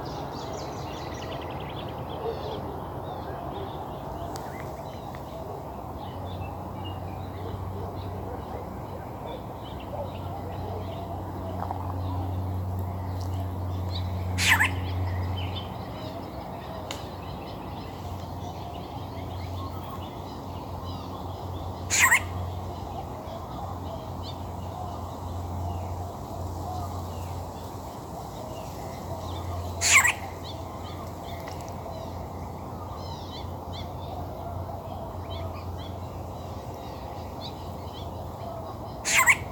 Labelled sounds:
Green Oriole (Oriolus flavocinctus)
- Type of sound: call